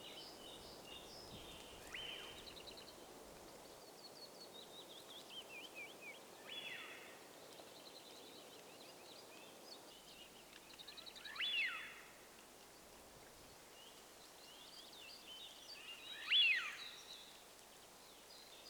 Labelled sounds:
Eurasian Wigeon (Mareca penelope)
- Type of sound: call
- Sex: male
- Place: Kuhmo (near Kuikka), Kehys-Kainuu, Kainuu, Finland
- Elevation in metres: 220
- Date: 2022-05-24 20:30
- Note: display call (male)